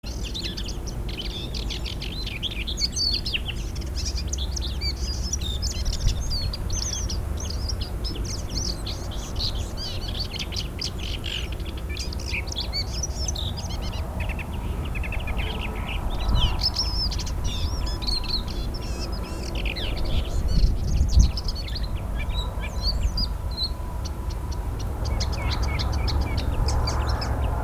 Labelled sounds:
Paddyfield Warbler (Acrocephalus agricola)
- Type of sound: song
- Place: Kazaly District, Kyzylorda Province, Kazakhstan
- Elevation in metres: 90
- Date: 2014-05-16 05:30